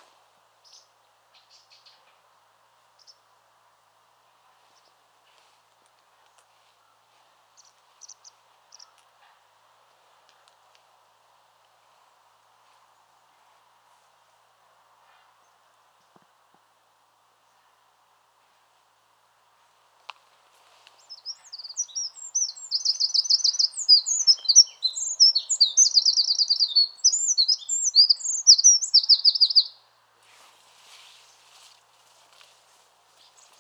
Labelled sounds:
Eurasian Wren (Troglodytes troglodytes)
- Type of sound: song